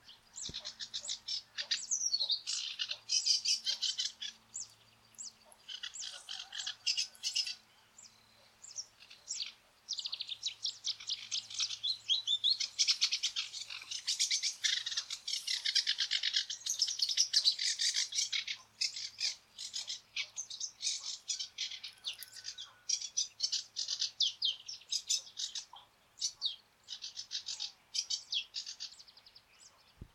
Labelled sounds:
Sedge Warbler (Acrocephalus schoenobaenus)
- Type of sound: song
- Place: Majorca (near Muro), Illes Balears, Illes Balears, Spain
- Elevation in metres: 0
- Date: 2020-04-13 09:00